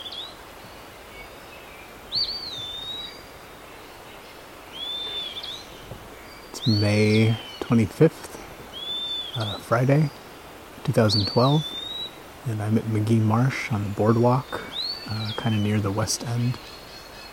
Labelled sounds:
Eastern Wood Pewee (Contopus virens)
- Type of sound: song
- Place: Magee Marsh boardwalk (west end), United States
- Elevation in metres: 175
- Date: 2012-05-25